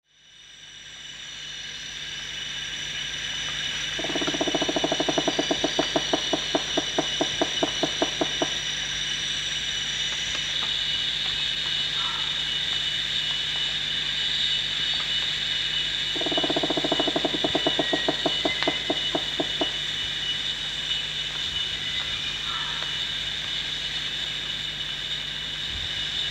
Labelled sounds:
Rufous Woodpecker (Micropternus brachyurus)
- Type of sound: drumming
- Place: Danum Valley, Sabah, Borneo, Malaysia
- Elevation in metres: 240